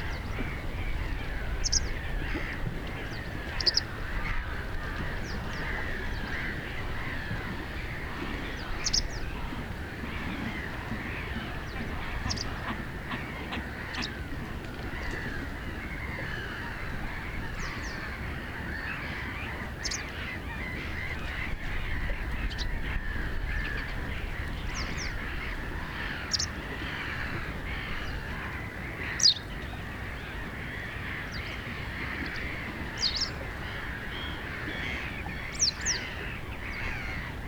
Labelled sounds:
White Wagtail (Motacilla alba)